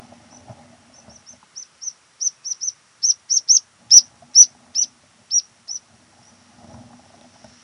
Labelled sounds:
European Rock Pipit (Anthus petrosus)
- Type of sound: call
- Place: Île-de-Sein, Finistère, Bretagne, France
- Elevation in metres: 0
- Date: 2021-09-21 09:00